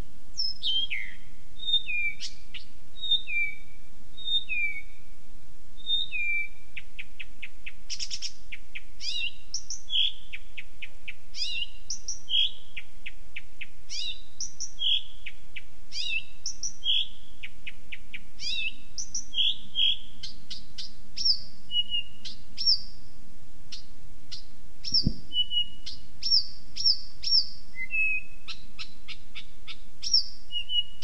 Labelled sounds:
Blyth's Reed Warbler (Acrocephalus dumetorum)
- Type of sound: song